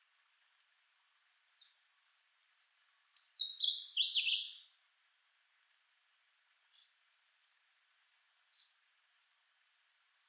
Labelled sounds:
Slaty-bellied Tesia (Tesia olivea)
- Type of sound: song
- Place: Phou Sam Soum, Xiangkhouang, Laos
- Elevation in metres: 2400
- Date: 2023-04-23 11:45